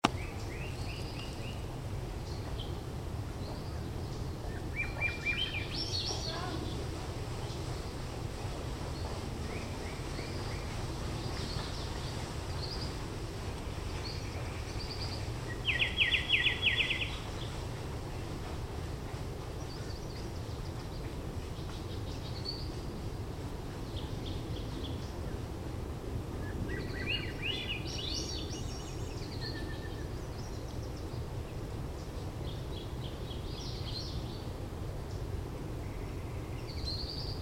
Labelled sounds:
Swainson's Thrush (Catharus ustulatus)
- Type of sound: song
- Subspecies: oedicus
- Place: Orcas Park Riparian Area, Los Angeles, Los Angeles County, California, United States
- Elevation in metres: 320
- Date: 2014-06-08 07:30
- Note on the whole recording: Four typical songs interspersed with two bizarre songs definitely coming from the same bird